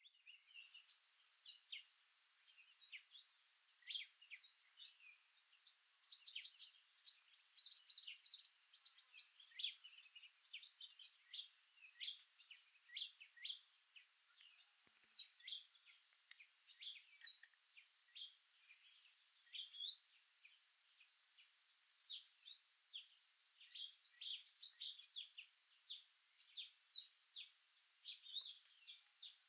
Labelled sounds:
Crimson Sunbird (Aethopyga siparaja)
- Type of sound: call, song
- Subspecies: mangini
- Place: Tha Heua, Vientiane Province, Laos
- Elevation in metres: 240
- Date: 2021-08-22 08:00
- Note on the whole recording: 2-3 sunbirds incl. at least one Crimson Sunbird but poorly seen; possibly also Ruby-cheeked present